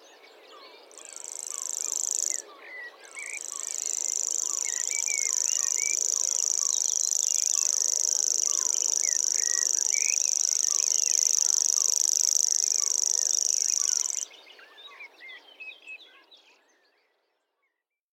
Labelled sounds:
Common Grasshopper Warbler (Locustella naevia)
- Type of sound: song